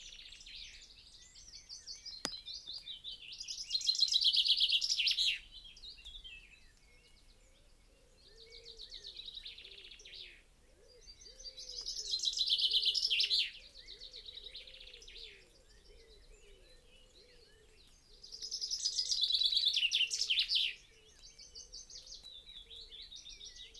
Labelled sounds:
Common Chaffinch (Fringilla coelebs)
- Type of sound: song